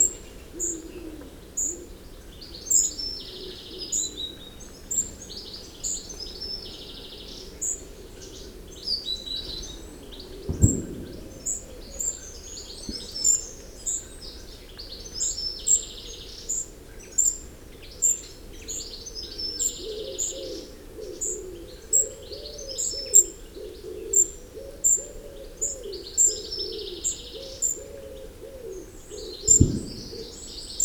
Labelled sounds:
Spotted Flycatcher (Muscicapa striata)
- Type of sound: begging call, call
- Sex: female, male
- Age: juvenile
- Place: Ryedale District (near West Lutton), North Yorkshire, England, United Kingdom
- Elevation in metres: 110
- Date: 2011-07-11 15:30
- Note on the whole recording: Soundscape made close to a spotted flycatcher's nest ... not filtered ... parabolic reflector ... a bit over modulated